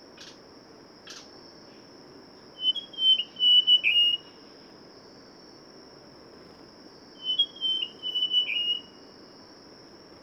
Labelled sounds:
Rusty Mouse-warbler (Origma murina)
- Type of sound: song